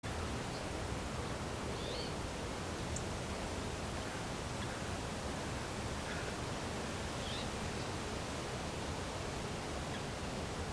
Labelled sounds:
Brambling (Fringilla montifringilla)
- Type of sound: call
- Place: Kharabalinskiy rayon, Astrakhanskaya oblast', Russian Federation
- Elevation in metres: -20
- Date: 2016-10-15 08:00